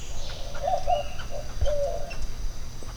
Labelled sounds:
White-winged Dove (Zenaida asiatica)
- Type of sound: song
- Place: Cristo Rey, Cayo District, Belize
- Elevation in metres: 110
- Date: 2023-04-23 05:58